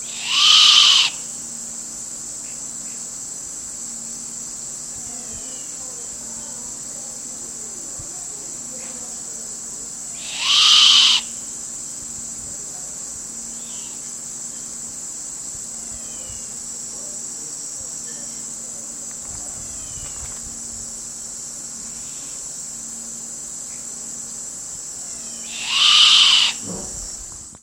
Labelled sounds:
Great Horned Owl (Bubo virginianus)
- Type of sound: call